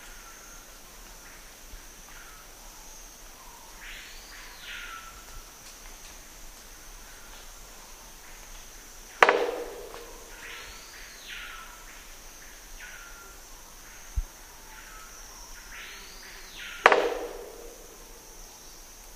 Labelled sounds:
Red-necked Woodpecker (Campephilus rubricollis)
- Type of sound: drumming